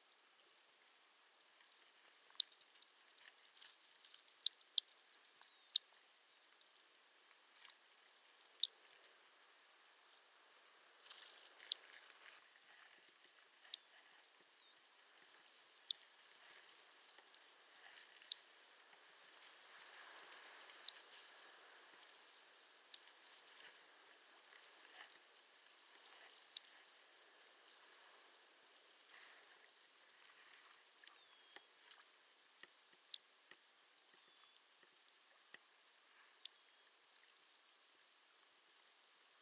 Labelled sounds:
Savannah Sparrow (Passerculus sandwichensis)
- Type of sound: call